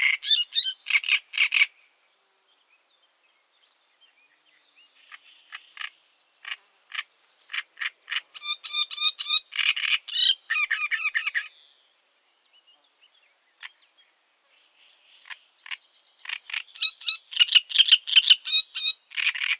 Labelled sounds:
Great Reed Warbler (Acrocephalus arundinaceus)
- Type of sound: song